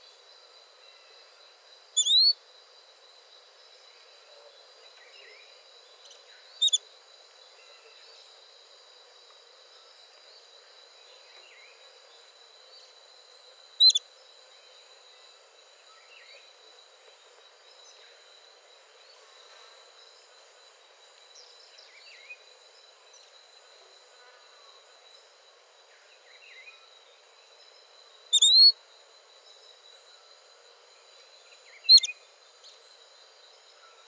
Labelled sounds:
White-browed Purpletuft (Iodopleura isabellae)
- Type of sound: call